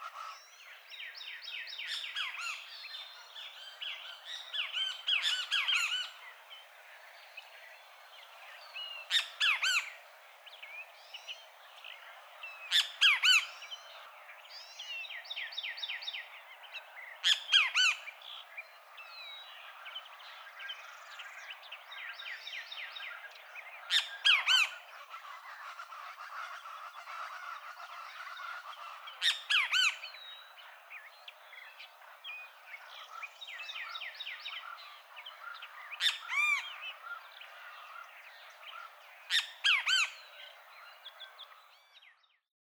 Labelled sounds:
Great Kiskadee (Pitangus sulphuratus)
- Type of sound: call